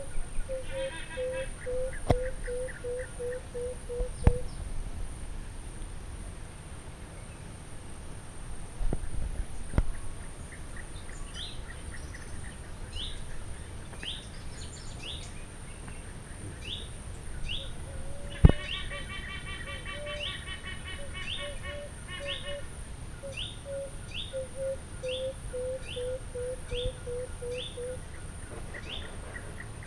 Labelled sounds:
Yellow-casqued Hornbill (Ceratogymna elata)
- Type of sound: call
- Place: Western Area Forest Reserve, Sierra Leone
- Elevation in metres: 100
- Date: 2022-12-02 08:00